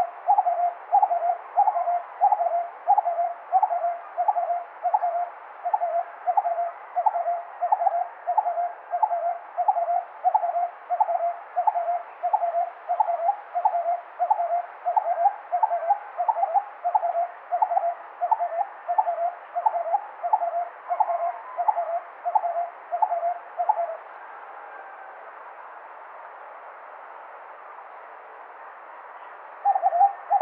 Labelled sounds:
Vinaceous Dove (Streptopelia vinacea)
- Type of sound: song